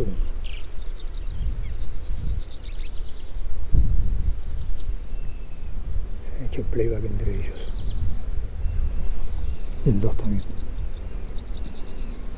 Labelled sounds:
Greater Yellow Finch (Sicalis auriventris)
- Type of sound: song